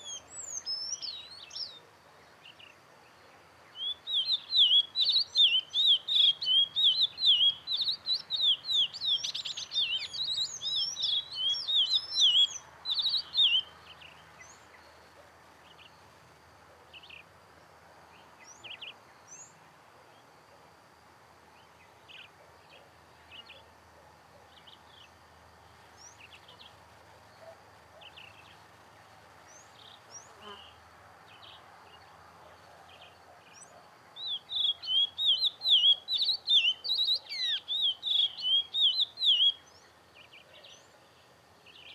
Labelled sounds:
Chestnut-bellied Seed Finch (Sporophila angolensis)
- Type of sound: song